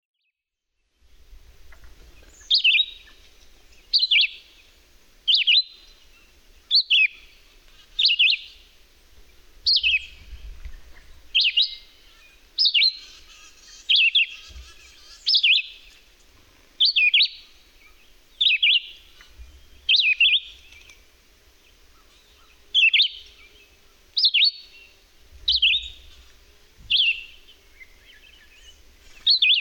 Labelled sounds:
Red-eyed Vireo (Vireo olivaceus)
- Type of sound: call, song
- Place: Canada Stoneham-et-Tewkesbury, La Jacques-Cartier, Québec, Canada
- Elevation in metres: 380
- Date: 2012-07-29 08:12